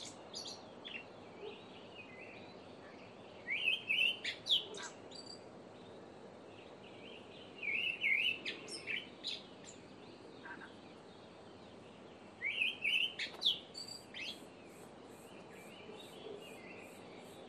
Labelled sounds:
Olive Thrush (Turdus olivaceus)
- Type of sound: song